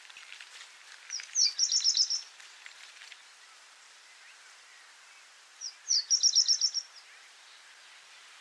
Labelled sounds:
Common Reed Bunting (Emberiza schoeniclus)
- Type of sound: song
- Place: La Ferté-Bernard, Sarthe, Pays de la Loire, France
- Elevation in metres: 80
- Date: 2021-03-19 10:00